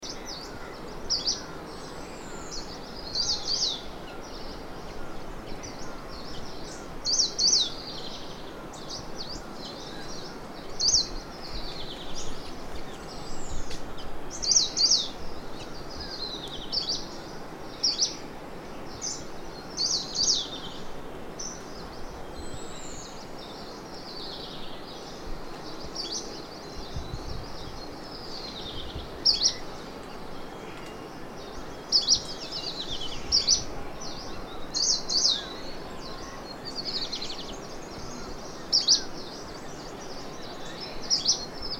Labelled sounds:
Hume's Leaf Warbler (Phylloscopus humei)
- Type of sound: call, song
- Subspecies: humei
- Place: Chamoli, Uttarakhand, India
- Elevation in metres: 2000
- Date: 2015-03-29 07:30